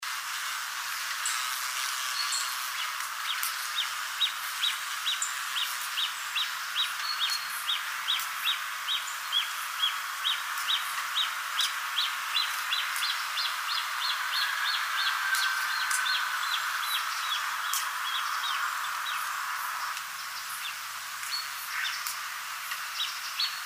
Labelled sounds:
Great Crested Grebe (Podiceps cristatus)
- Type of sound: begging call
- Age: juvenile
- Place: Brottby, Vallentuna Municipality, Stockholms län, Sweden
- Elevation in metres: 3
- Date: 2021-09-11 11:00
- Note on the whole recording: One adult and one not yet fledged. Filtered för less noise. The recording consists of four separate clips recorded från ca. 11 a.m. to 1 p.m